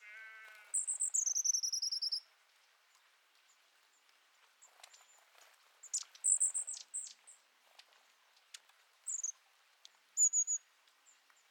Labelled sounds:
Long-tailed Tit (Aegithalos caudatus)
- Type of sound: call, flight call, non-vocal, wingbeats
- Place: Underhill Farm, Peak National Park, Staffordshire, England, United Kingdom
- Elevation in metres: 340
- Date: 2018-01-05 12:00